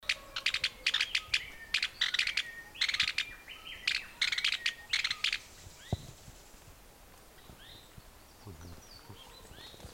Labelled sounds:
Rufous-crowned Tody-Flycatcher (Poecilotriccus ruficeps)
- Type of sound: song
- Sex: male
- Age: adult
- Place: Roncesvalles, Tolima, Colombia
- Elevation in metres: 3400
- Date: 2008-08-04 09:30